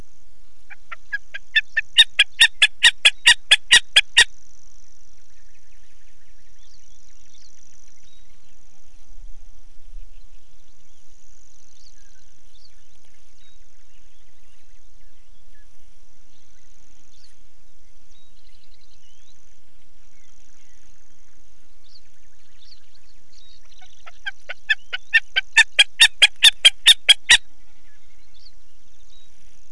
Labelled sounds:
Common Snipe (Gallinago gallinago)
- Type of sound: call
- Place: Lawki Swamp, Biebrza NP, Gm. Trzcianne, moniecki, podlaskie, Poland
- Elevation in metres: 100
- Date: 2020-05-20 02:50
- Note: automatic recorder; 2 series, bird sitting very close